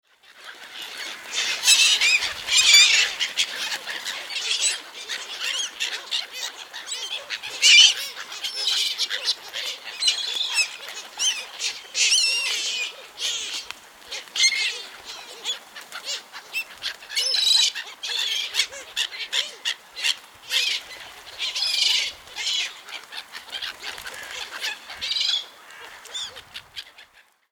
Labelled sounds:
Common Gull (Larus canus)
- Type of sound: call
- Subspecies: canus
- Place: Wanstead Flats, London, United Kingdom
- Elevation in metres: 14
- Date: 2009-12-19 08:00